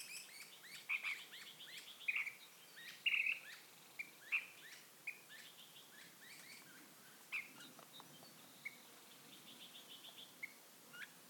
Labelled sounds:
Ash-throated Flycatcher (Myiarchus cinerascens)
- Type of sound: call